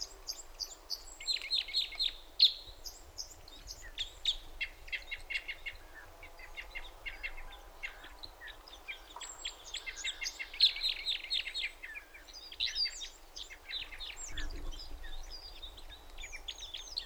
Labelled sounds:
Red Crossbill (Loxia curvirostra)